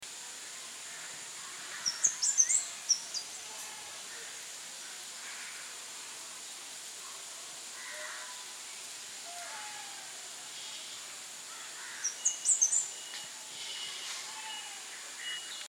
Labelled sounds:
Pemba Sunbird (Cinnyris pembae)
- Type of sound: song
- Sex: male
- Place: Wete, North Pemba Region, Tanzania
- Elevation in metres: 10
- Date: 2017-10-20 17:44